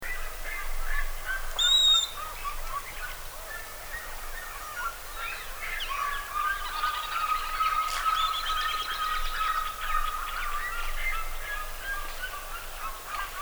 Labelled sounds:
Southern Beardless Tyrannulet (Camptostoma obsoletum)
- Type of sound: canto/chamado
- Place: Área 10 - Consultoria Terracal, Guadalupe-PI, Piauí, Brazil
- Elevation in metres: 210
- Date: 2015-07-20 06:15